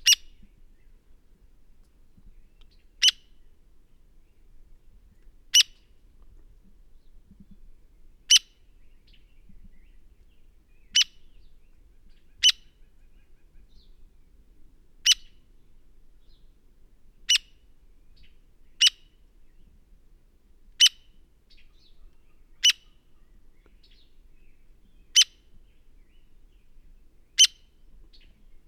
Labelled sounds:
Arizona Woodpecker (Leuconotopicus arizonae)
- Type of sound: call